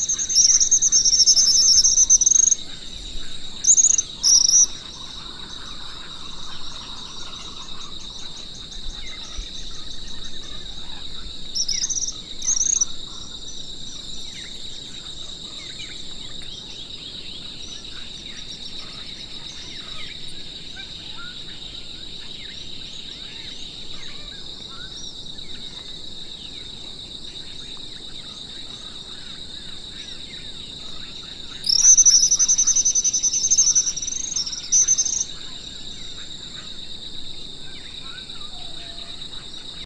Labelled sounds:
Tropical Kingbird (Tyrannus melancholicus)
- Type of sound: call